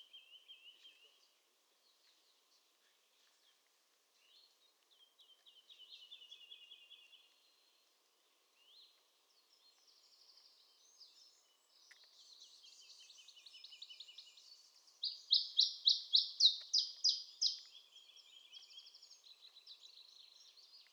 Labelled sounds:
Iberian Chiffchaff (Phylloscopus ibericus)
- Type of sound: song